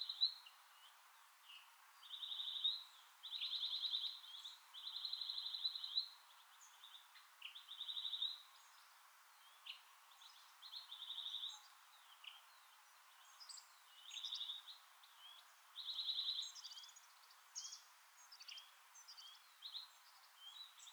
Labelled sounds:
Long-tailed Minivet (Pericrocotus ethologus)
- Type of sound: song